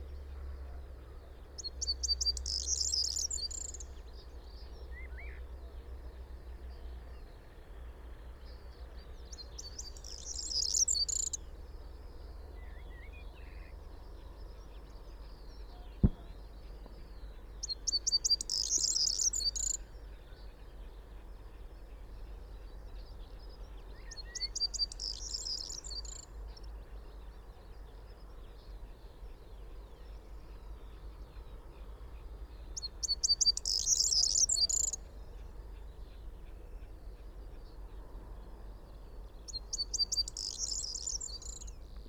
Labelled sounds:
Corn Bunting (Emberiza calandra)
- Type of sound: song